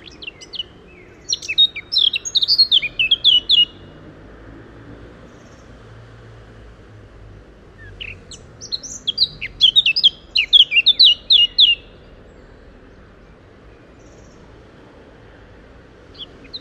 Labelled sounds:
Eurasian Blackcap (Sylvia atricapilla)
- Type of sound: song